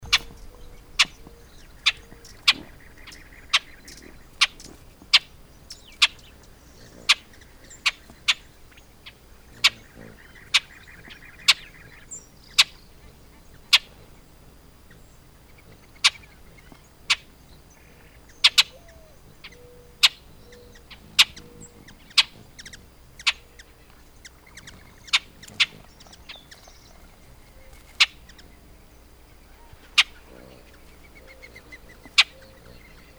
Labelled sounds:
Scott's Oriole (Icterus parisorum)
- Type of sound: call
- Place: Portal, Arizona, United States
- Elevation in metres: 1400
- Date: 2013-04-18 16:52
- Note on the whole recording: calls by an adult male